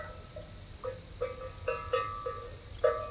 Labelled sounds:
Spotted Flycatcher (Muscicapa striata)
- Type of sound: nocturnal flight call
- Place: Sare, Pyrénées-Atlantiques, Nouvelle-Aquitaine, France
- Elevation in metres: 440
- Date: 2021-09-05 05:58